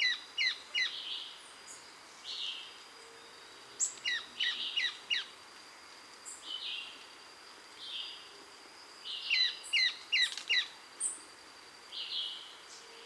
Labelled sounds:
Black-hooded Antwren (Formicivora erythronotos)